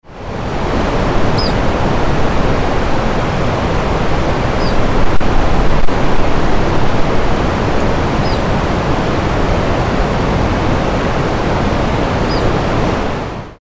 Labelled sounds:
Puna Thistletail (Asthenes helleri)
- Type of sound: call
- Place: below Sina, Puno, Peru
- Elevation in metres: 3000
- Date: 2011-05-05 14:55
- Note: 2 birds present, 1 calling